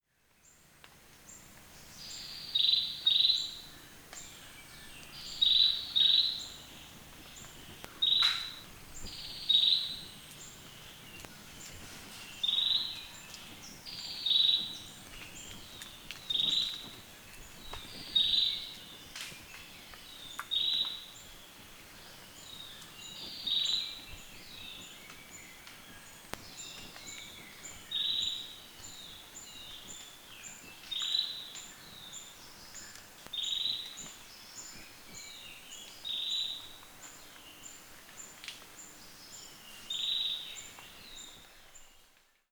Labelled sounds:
Dark-necked Tailorbird (Orthotomus atrogularis)
- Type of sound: duet, song
- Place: Khlong Yee Substation, Khlong Saeng Wildlife Sanctuary, Suratthani Province, Thailand
- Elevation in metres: 100
- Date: 2016-02-13 07:20